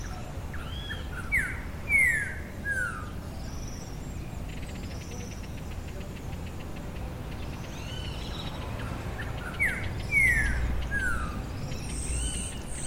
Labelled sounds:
Blue-grey Saltator (Saltator coerulescens)
- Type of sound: song
- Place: Rua Santa Catarina, Manaus, Amazonas, Brazil
- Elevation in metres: 60
- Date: 2017-09-11 05:45